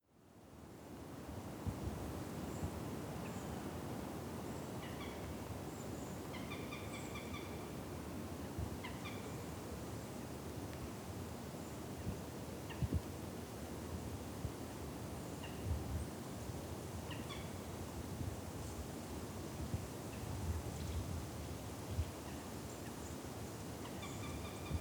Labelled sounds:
Northern Goshawk (Accipiter gentilis)
- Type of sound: call
- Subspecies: gentilis
- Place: Naturpark Stromberg-Heuchelberg, Baden-Württemberg, Germany
- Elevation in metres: 360
- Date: 2018-02-25
- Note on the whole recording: Mixed forest. Not exact location due to conservation